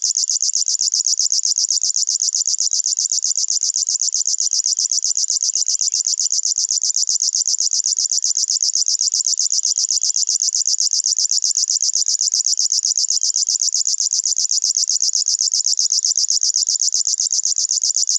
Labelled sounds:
River Warbler (Locustella fluviatilis)
- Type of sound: song